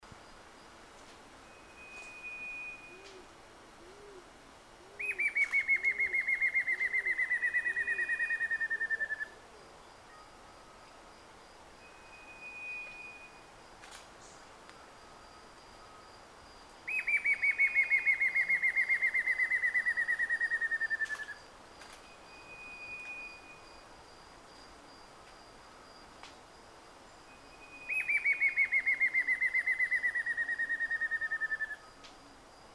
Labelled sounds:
Brown-headed Paradise Kingfisher (Tanysiptera danae)
- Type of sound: song
- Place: Varirata National Park, National Capital District, Papua New Guinea
- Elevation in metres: 700
- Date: 2009-07-01 09:00